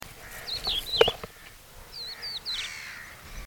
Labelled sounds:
Malabar Lark (Galerida malabarica)
- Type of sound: call
- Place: Dona Paula, Goa, India
- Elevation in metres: 3
- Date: 2010-01-09